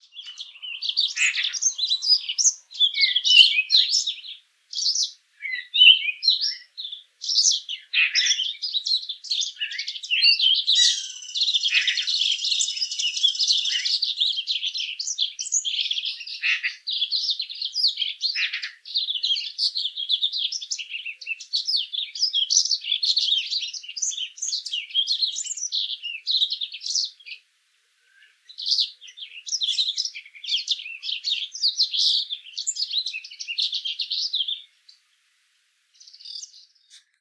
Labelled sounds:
Yellow Canary (Crithagra flaviventris)
- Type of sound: song
- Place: Klerksdorp, Southern DC, North West, South Africa
- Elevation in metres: 1300
- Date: 2019-05-27 15:30
- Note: Bird serenading from top of tree in suburban garden